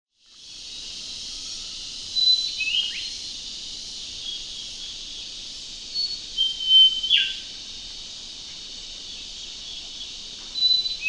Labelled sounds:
Yellow-throated Leafbird (Chloropsis palawanensis)
- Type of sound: song
- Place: Puerto Princesa Subterranean NP, Sabang, Palawan, Philippines
- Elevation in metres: 138
- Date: 2008-02-03 08:45